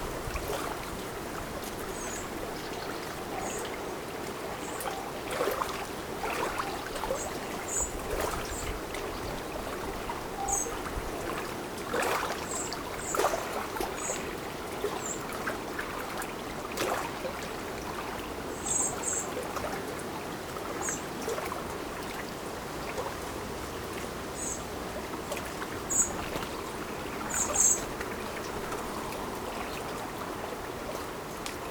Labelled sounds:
Common Blackbird (Turdus merula)
- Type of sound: call